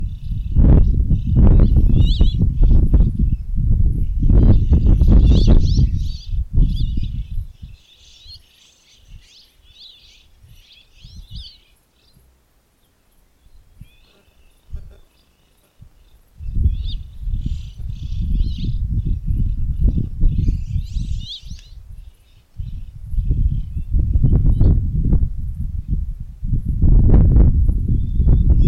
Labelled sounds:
Rock Sparrow (Petronia petronia)
- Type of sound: call
- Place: L'Aquila, Provincia dell'Aquila, Abruzzo, Italy
- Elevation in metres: 1300
- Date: 2020-07-23 18:00
- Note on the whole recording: roosting birds